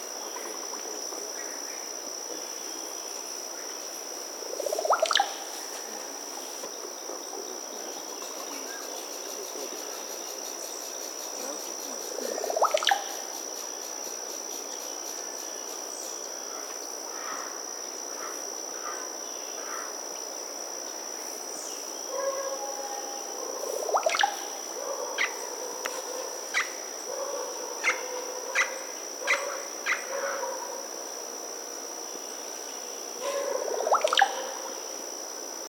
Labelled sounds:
Dusky-green Oropendola (Psarocolius atrovirens)